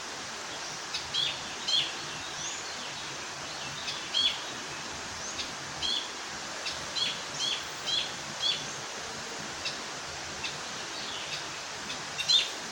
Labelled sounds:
Red-crowned Ant Tanager (Habia rubica)
- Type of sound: call
- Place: El Valle de Antón, Coclé Province, Panama
- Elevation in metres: 600
- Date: 2020-10-04 08:03
- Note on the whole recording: Creek in background